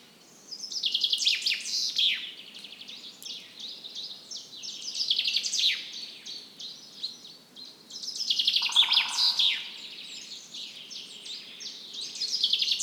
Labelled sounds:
Common Chaffinch (Fringilla coelebs)
- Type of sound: song